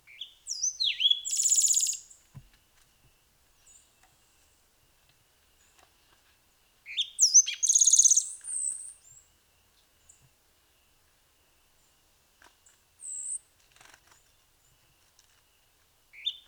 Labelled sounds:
Collared Towhee (Pipilo ocai)
- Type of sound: song
- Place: San Augustin Etla, camino al bosque, Mexico
- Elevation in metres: 1900
- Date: 2022-07-01 08:56